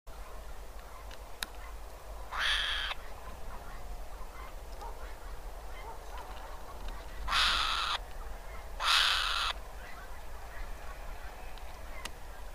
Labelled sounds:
Black-winged Kite (Elanus caeruleus)
- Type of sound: call, flight call
- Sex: female, male
- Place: espartinas, sevilla, andalucía, Spain
- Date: 2017-01-07